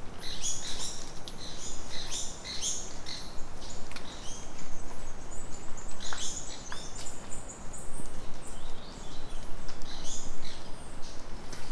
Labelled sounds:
Crested Ant Tanager (Habia cristata)
- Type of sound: song